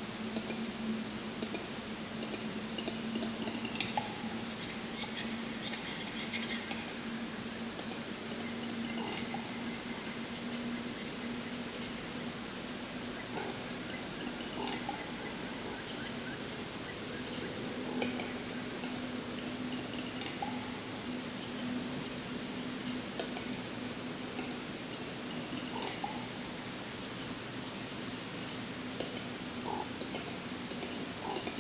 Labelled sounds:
Western Capercaillie (Tetrao urogallus)
- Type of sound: song